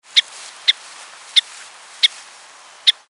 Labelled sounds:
Pampas Meadowlark (Leistes defilippii)
- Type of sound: call
- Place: Bahia Blanca, Buenos Aires, Argentina
- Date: 1999-12-11